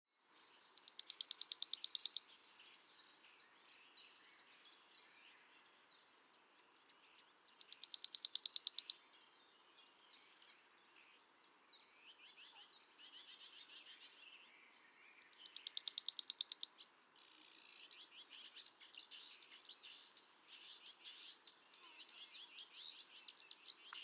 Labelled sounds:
Yellowhammer (Emberiza citrinella)
- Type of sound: song
- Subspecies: citrinella
- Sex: male
- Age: adult
- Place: Białowieża Forest, Poland
- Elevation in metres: 150
- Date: 2020-05-17 10:00
- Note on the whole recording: BE same bird XC559612